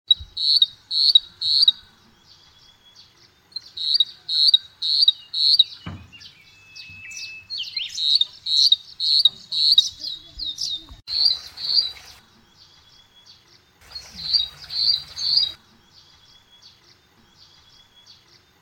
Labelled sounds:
Russet Bush Warbler (Locustella mandelli)
- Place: Tangsibji, Trongsa, Bhutan
- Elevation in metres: 2200
- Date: 2020-05-22 11:00